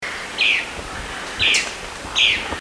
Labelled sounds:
Three-striped Flycatcher (Conopias trivirgatus)
- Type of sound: call
- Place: Amajari, State of Roraima, Brazil
- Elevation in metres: 130
- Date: 2019-01-27 07:30